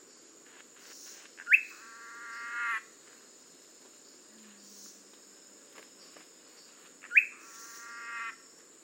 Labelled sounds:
Shining Flycatcher (Myiagra alecto)
- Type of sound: call
- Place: Foli, Halmahera, Indonesia
- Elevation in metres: 120
- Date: 2017-07-07 07:30